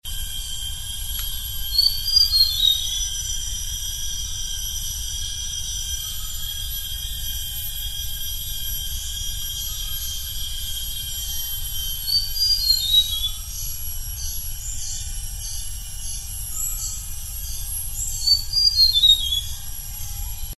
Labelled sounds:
Grey-chested Jungle Flycatcher (Cyornis umbratilis)
- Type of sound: song
- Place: Sungai Wain Protection Forest, East Kalimantan, Borneo, Indonesia
- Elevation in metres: 50
- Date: 2005-04-25
- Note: Early morning. Primary forest in unburned part